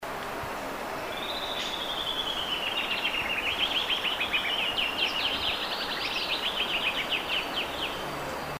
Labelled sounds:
Black-throated Honeyeater (Caligavis subfrenata)
- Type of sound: song
- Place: near Kumul Lodge, Enga province, Papua New Guinea
- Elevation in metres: 2500
- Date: 2009-07-09 09:00